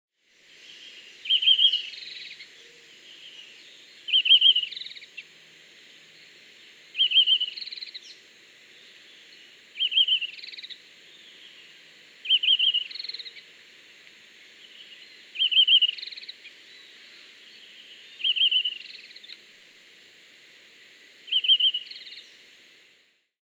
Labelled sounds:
Ashy-headed Greenlet (Hylophilus pectoralis)
- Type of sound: song
- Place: Weg naar Zee, Paramaribo, Suriname
- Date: 2016-03-14